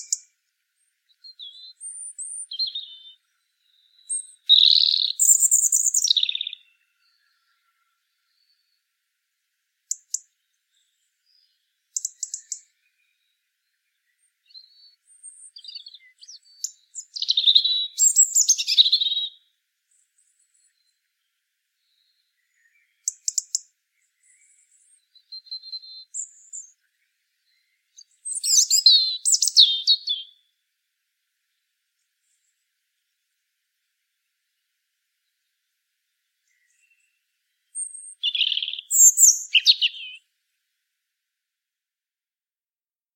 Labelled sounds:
European Robin (Erithacus rubecula)